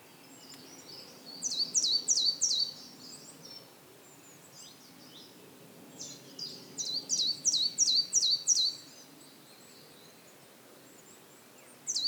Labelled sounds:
Coal Tit (Periparus ater)
- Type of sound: song